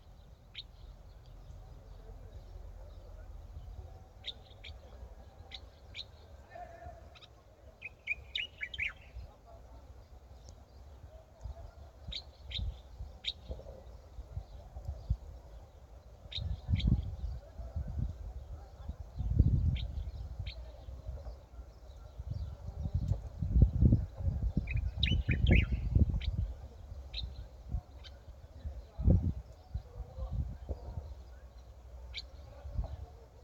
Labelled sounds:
Common Bulbul (Pycnonotus barbatus)
- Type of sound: song